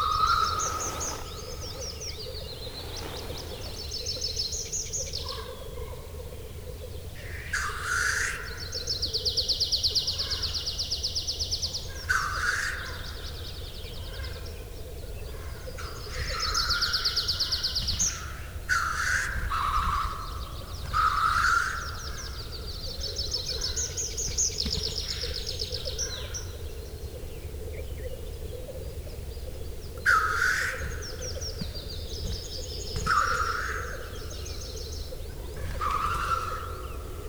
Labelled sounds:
Tree Pipit (Anthus trivialis)
- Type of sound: song